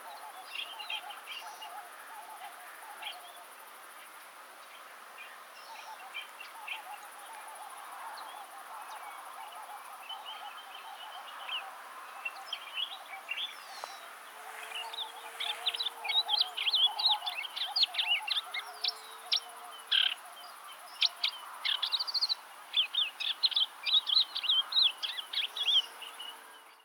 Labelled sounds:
Northern Crombec (Sylvietta brachyura)